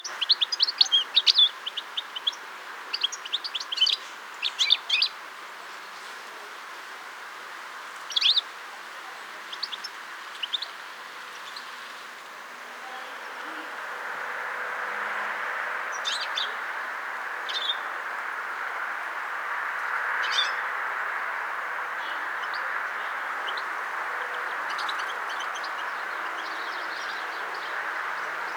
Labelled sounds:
European Goldfinch (Carduelis carduelis)
- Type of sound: call, flight call, song
- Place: Hägendorf, Olten, Solothurn, Switzerland
- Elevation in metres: 500
- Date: 2015-10-24 14:30